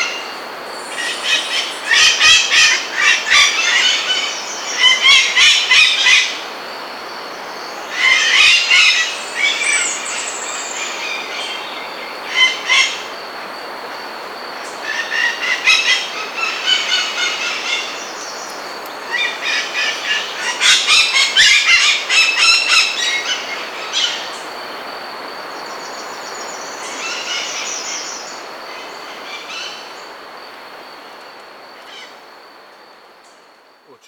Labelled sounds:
Scarlet-fronted Parakeet (Psittacara wagleri)
- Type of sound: flight call